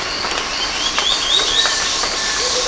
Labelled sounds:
Wedge-billed Woodcreeper (Glyphorynchus spirurus)
- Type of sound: song
- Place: Noel Kempff Mercado National Park, Lago Caiman, Bolivia
- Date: 2002-12-12 05:05
- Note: Distance to mike: 10 m. single short song. Habitat: Evergreen lowland forest, Seasonally flooded forest. Ref: NKM15B68